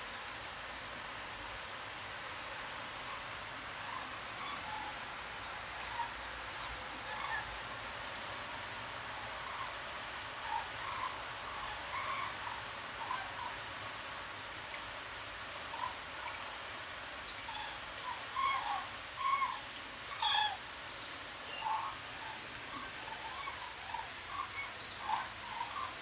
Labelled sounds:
Common Crane (Grus grus)
- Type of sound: flight call
- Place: Langgewann, Heidelberg, Baden-Württemberg, DE, Germany
- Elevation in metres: 110
- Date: 2023-11-17 13:49
- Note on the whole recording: Huge flock migrating south